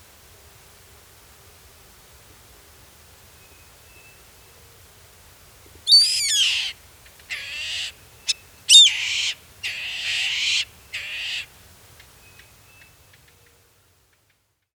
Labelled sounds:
Yellow-headed Caracara (Milvago chimachima)